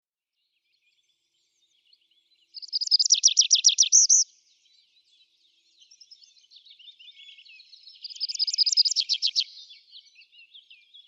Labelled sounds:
Tree Pipit (Anthus trivialis)
- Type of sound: song
- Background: Vink)
- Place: Groot Schietveld, Brecht, Antwerpen, Belgium
- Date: 2008-05-03 07:35